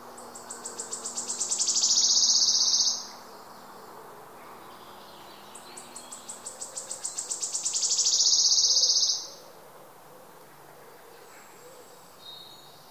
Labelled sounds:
Wood Warbler (Phylloscopus sibilatrix)
- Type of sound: song